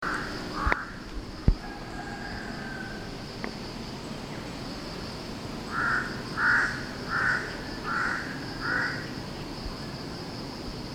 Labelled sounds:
Large-billed Crow (Corvus macrorhynchos)
- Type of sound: call
- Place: Tanay, Rizal, Calabarzon, Philippines
- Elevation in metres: 480
- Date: 2017-10-29 08:26